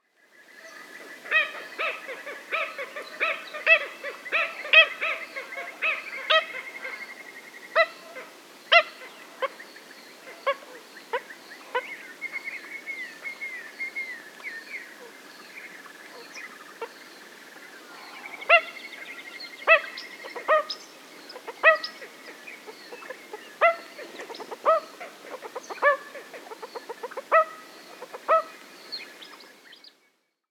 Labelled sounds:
Pied Stilt (Himantopus leucocephalus)
- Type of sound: call
- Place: Tibooburra, New South Wales, Australia
- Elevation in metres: 180
- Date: 2016-09-06 17:30